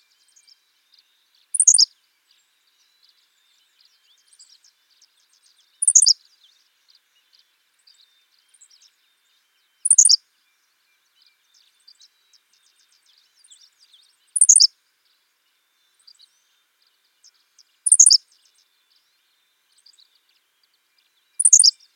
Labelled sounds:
Henslow's Sparrow (Centronyx henslowii)
- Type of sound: song